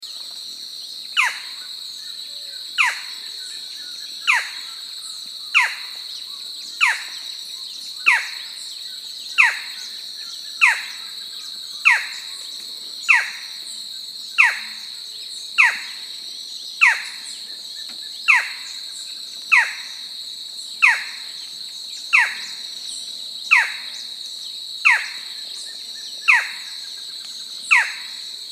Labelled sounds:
Barred Forest Falcon (Micrastur ruficollis)
- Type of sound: call
- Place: Fazenda Estiva - Dom Joaquim, Minas Gerais, Brazil
- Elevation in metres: 650
- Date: 2011-02-01 05:35
- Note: Semideciduous forest